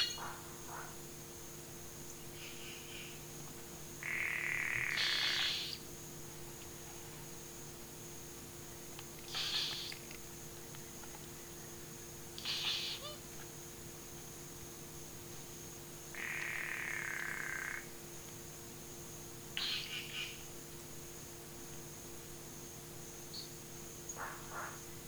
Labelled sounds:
Inca Jay (Cyanocorax yncas)
- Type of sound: call